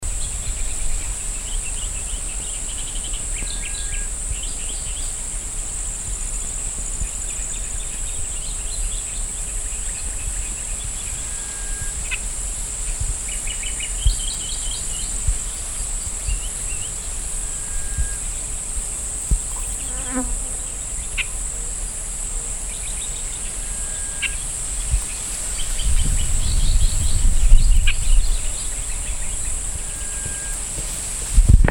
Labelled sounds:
Fly River Grassbird (Poodytes albolimbatus)
- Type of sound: call
- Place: Middle Fly, Western Province, Papua New Guinea
- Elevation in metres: 10
- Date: 2018-06-23 17:30